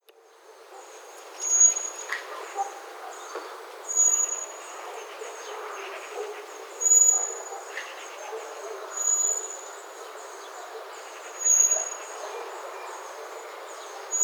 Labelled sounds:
Common Blackbird (Turdus merula)
- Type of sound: call
- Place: Santa Maria, Mato Santo Espírito(near Tavira), Tavira, Faro, Portugal
- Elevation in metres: 30
- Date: 2020-04-05 18:33